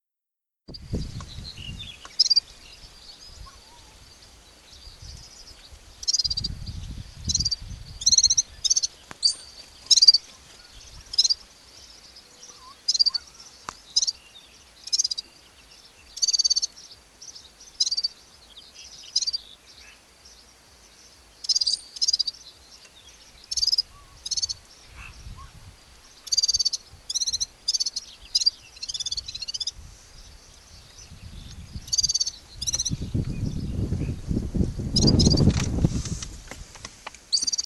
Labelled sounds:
Red-fronted Serin (Serinus pusillus)
- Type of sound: call
- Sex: male
- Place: Doğubeyazıt, Ağrı Province, Turkey
- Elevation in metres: 1900
- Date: 2013-06-22 10:30
- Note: Also Asia Minor Ground Squirrel (Spermophilus xanthoprymnus) in the background